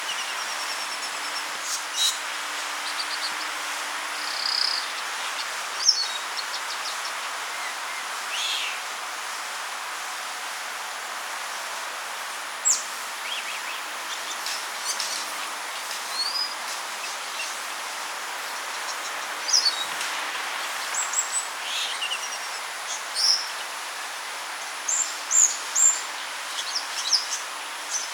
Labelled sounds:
Asian Glossy Starling (Aplonis panayensis)
- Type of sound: call, song
- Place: West Coast Park, Singapore
- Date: 2021-10-07 11:26